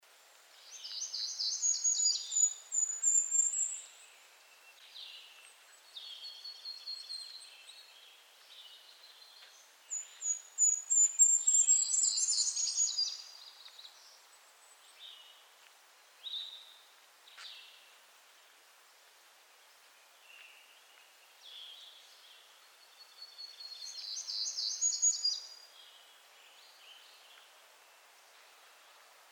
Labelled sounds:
Golden-crowned Kinglet (Regulus satrapa)
- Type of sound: song
- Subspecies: apache
- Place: Tuolumne Grove, Yosemite National Park, Tuolumne, California, United States
- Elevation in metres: 1800
- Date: 1998-06-21 17:30